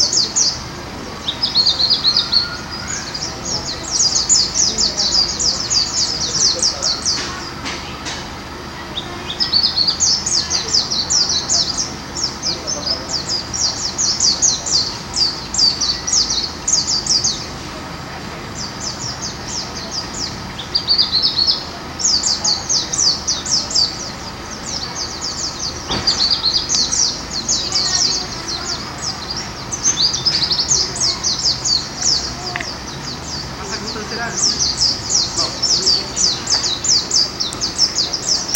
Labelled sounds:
Lowland White-eye (Zosterops meyeni)
- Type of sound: call